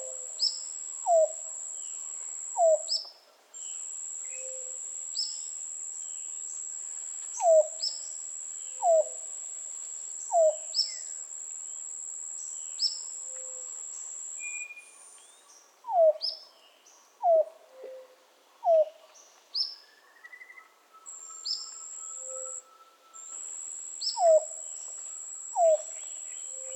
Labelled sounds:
Amazonian Antpitta (Hylopezus berlepschi)
- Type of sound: song